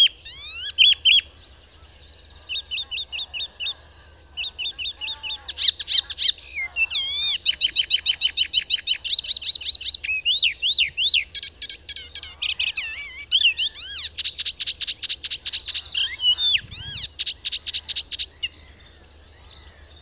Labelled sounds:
Icterine Warbler (Hippolais icterina)
- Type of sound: song